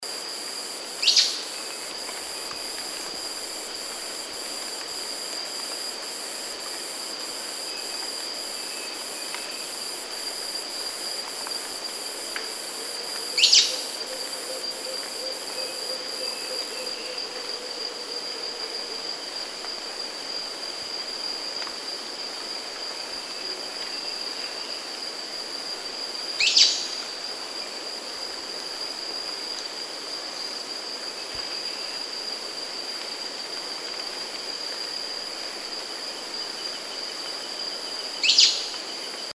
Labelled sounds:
White-bellied Cuckooshrike (Coracina papuensis)
- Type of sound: call
- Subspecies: elegans
- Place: Chupukama Ridge Guadalcanal 1320m, Solomon Islands
- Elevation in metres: 1300
- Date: 2015-09-15 10:54